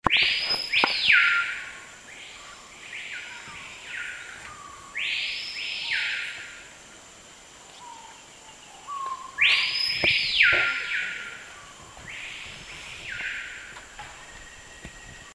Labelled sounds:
Screaming Piha (Lipaugus vociferans)
- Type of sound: song
- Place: Cristalino Jungle Lodge-Torre 2, Alta Floresta, Mato Grosso, Brazil
- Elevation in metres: 280
- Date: 2018-10-29 07:00
- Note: Lek of multiple individuals, closest bird about 50ft away. Canopy of terra firme forest